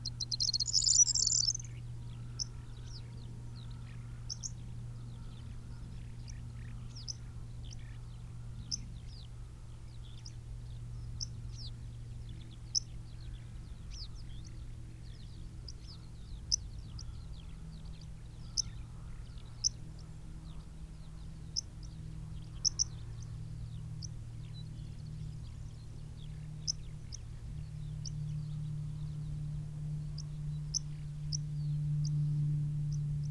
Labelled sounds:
Corn Bunting (Emberiza calandra)
- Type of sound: call, song
- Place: Ryedale District (near West Lutton), North Yorkshire, England, United Kingdom
- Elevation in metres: 120
- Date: 2014-07-21
- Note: Corn bunting calls ... not filtered ... parabolic ... background noise